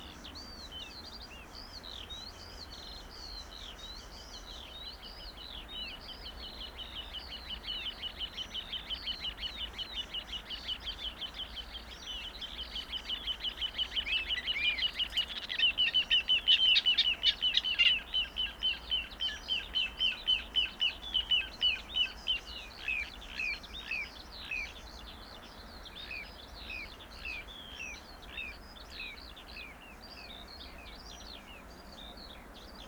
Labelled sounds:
Little Ringed Plover (Charadrius dubius)
- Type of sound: song
- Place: Devon, England, United Kingdom
- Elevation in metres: 10